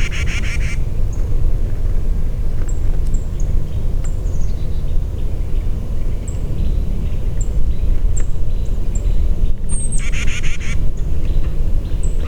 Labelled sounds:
Carolina Chickadee (Poecile carolinensis)
- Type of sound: call